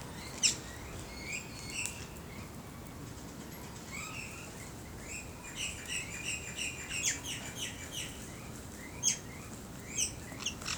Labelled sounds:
Common Myna (Acridotheres tristis)
- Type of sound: song